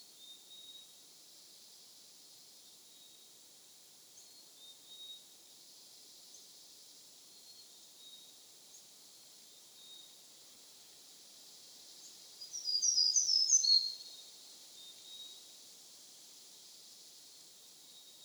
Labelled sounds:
Hermit Warbler (Setophaga occidentalis)
- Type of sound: song